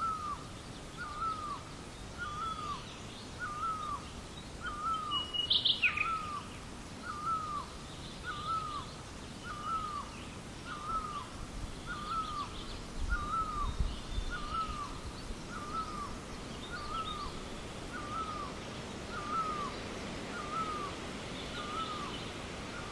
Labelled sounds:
Great Barbet (Psilopogon virens)